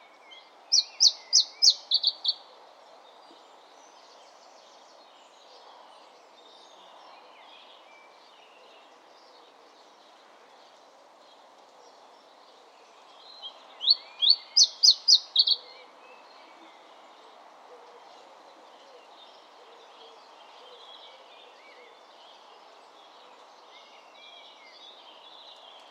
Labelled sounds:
Iberian Chiffchaff (Phylloscopus ibericus)
- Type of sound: subsong